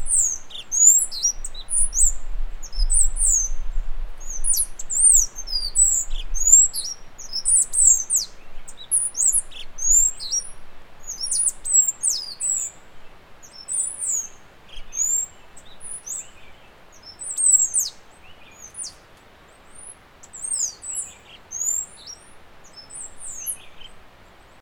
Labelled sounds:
Chestnut-capped Brushfinch (Arremon brunneinucha)